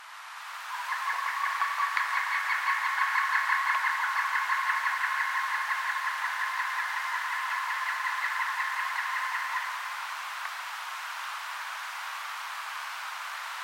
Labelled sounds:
Pileated Woodpecker (Dryocopus pileatus)
- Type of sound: call
- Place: Huckleberry Lookout Trail, GNP, Flathead County, Montana, United States
- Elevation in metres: 1200
- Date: 2017-10-19 14:03